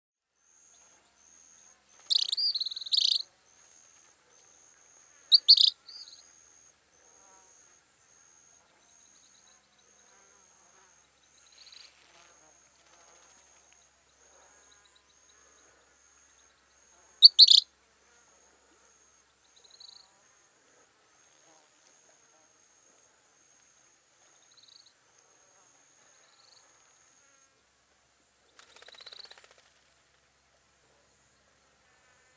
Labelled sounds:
Grey Kingbird (Tyrannus dominicensis)
- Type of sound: call, flight call
- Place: Flamingo Campground, Everglades National Park, Florida, United States
- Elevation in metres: 0
- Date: 2014-07-04 09:33
- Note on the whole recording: pair together at first, then a third joined them heavily filtered to remove boat engine from very nearby boat and the voices of the boat occupants were edited out in campground with scattered trees, by the shore of Florida Bay